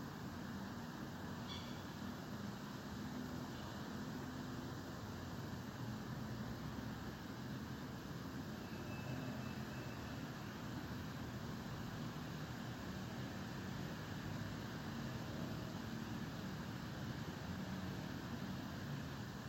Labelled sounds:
Tawny Owl (Strix aluco)
- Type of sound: call